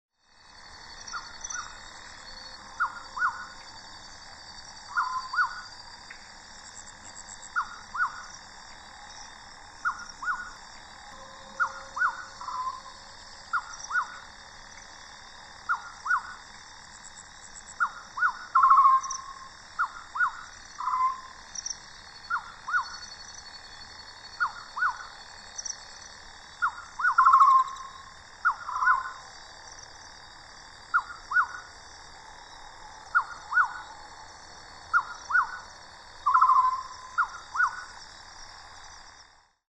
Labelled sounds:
Freckled Nightjar (Caprimulgus tristigma)
- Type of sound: song
- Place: Shai Hills Resource Reserve, Ghana
- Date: 2022-03-09 20:00